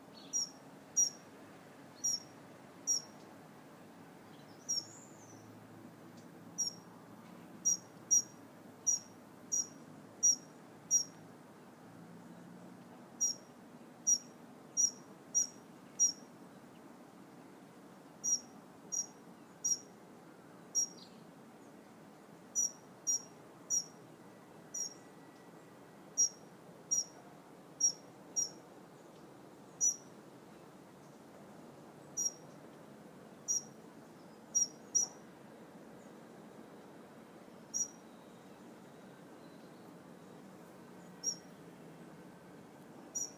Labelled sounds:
Dunnock (Prunella modularis)
- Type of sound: call